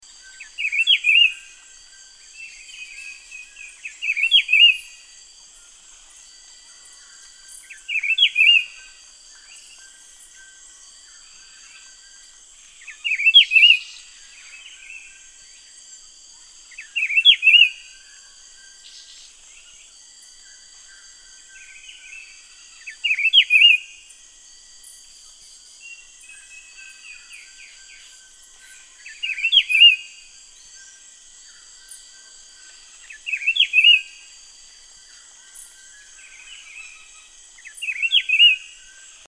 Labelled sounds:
Rufous-browed Peppershrike (Cyclarhis gujanensis)
- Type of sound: song
- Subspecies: gujanensis
- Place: Mitu, Vaupes, Colombia
- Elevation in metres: 190
- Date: 2011-06-10 16:30